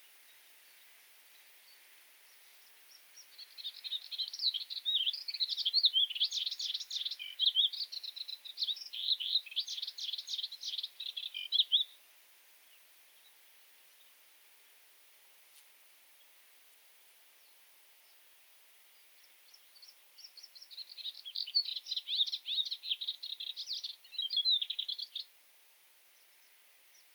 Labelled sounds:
Melodious Warbler (Hippolais polyglotta)
- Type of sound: song